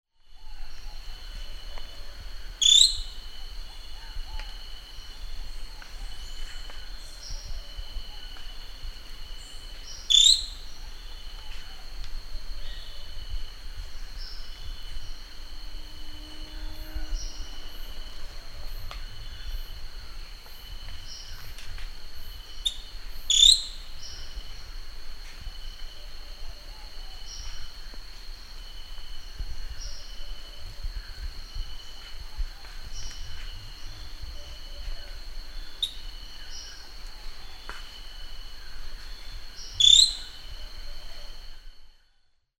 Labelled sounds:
Scale-crested Pygmy Tyrant (Lophotriccus pileatus)
- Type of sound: song
- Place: Wildsumaco, 5km NW Guagua Sumaco, Napo, Ecuador
- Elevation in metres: 1475
- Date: 2012-06-14